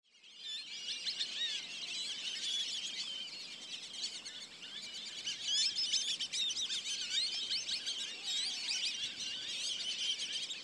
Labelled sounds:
Black-bellied Whistling Duck (Dendrocygna autumnalis)
- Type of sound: call, song
- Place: Humedal Tembladera, El Oro, Ecuador
- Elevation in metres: 10
- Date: 2018-08-04 07:00
- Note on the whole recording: A large number of birds (> 1000) on the edge of the lagoon